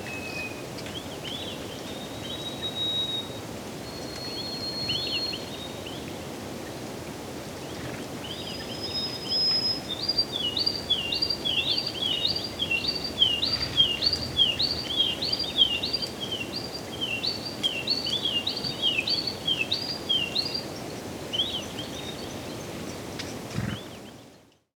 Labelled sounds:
Hume's Bush Warbler (Horornis brunnescens)
- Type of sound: call, song
- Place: near Ghopte, Bagmati, Central Region, Nepal
- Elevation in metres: 3400
- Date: 2023-03-08 09:00